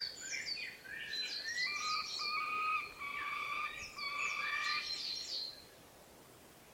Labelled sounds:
Peregrine Falcon (Falco peregrinus)
- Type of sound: call
- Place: Stolowe Mts. National Park, Kłodzko County, Lower Silesian Voivodeship, Poland
- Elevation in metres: 750
- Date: 2015-03-17 07:30